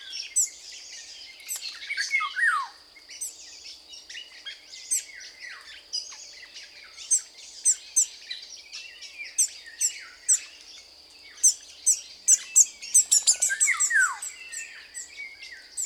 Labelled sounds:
Eurasian Golden Oriole (Oriolus oriolus)